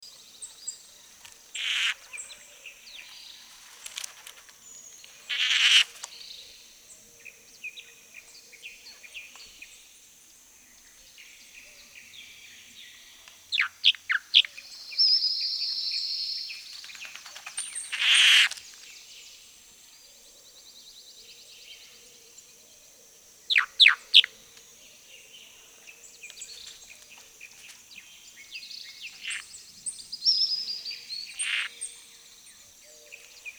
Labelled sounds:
Bahama Mockingbird (Mimus gundlachii)
- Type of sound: call, song
- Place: The Y, South Abaco, Bahamas
- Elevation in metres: 10
- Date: 2016-05-19 08:45